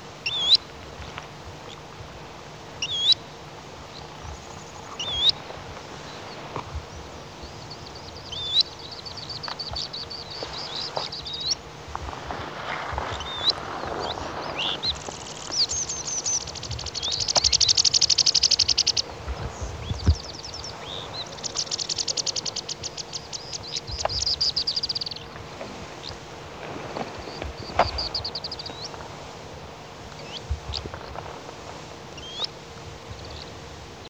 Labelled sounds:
Scribble-tailed Canastero (Asthenes maculicauda)